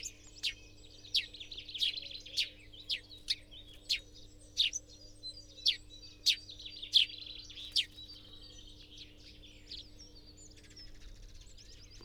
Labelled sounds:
Eurasian Tree Sparrow (Passer montanus)
- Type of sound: call
- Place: Ryedale District (near Helperthorpe), North Yorkshire, England, United Kingdom
- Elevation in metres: 80
- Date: 2017-04-20 06:03